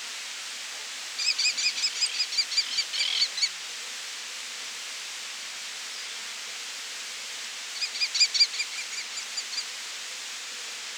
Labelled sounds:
American Kestrel (Falco sparverius)
- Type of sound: flight call
- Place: Fazenda Rio Negro, Rio Negro, Aquidauana, Mato Grosso do Sul, Brazil
- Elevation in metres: 115
- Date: 1999-06-01 12:00
- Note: DCB 256-18